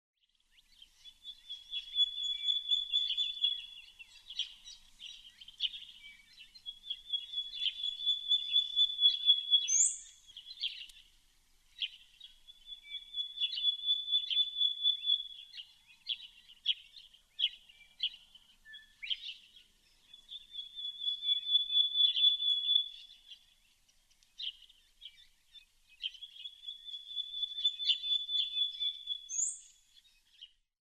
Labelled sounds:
Chestnut Quail-thrush (Cinclosoma castanotum)
- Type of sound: song
- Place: Old Calder Highway, Hattah, Victoria, Australia
- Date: 2023-10-19 07:00